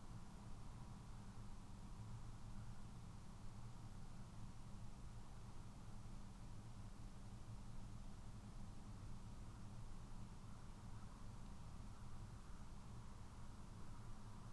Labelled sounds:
Tawny Owl (Strix aluco)
- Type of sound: call